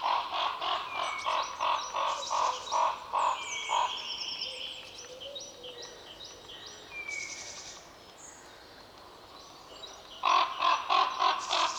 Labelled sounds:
Northern Raven (Corvus corax)